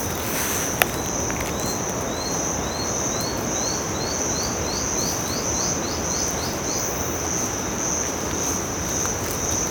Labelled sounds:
Lanceolated Monklet (Micromonacha lanceolata)
- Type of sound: song
- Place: PNN Tatamá - Cerro Montezuma, Colombia
- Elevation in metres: 1400
- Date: 2016-10-18 15:11